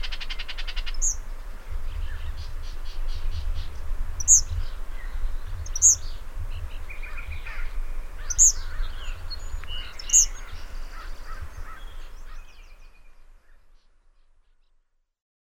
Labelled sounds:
Eastern Kingbird (Tyrannus tyrannus)
- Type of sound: call